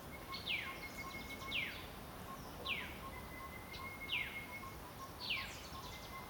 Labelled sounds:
Black-backed Puffback (Dryoscopus cubla)
- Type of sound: call, song
- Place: Miotoni Road, Nairobi, Nairobi County, Kenya
- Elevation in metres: 1900
- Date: 2018-04-08 10:30